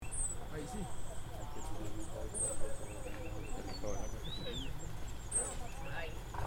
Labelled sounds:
Yellow-browed Shrike-Vireo (Vireolanius eximius)
- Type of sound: song
- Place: Ebéjico, Antioquia, Colombia
- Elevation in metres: 1100
- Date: 2017-06-30 17:00
- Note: Heard (0:02.1 and 0:05.2) in forest edge of a relatively large patch of secundary vegetation from canopy near to the hostel where I stay for some days. Probably first record for this part of Cauca river valley (cauca canyon antioquia) ??. Recording distance was 15 meters